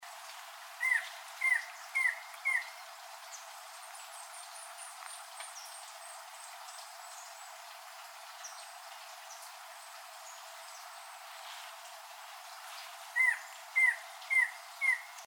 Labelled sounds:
Uniform Antshrike (Thamnophilus unicolor)
- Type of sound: song
- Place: km 50+733 Vía Antigua Florencia, Caquetá, Colombia
- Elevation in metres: 1500
- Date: 2021-12-02 09:00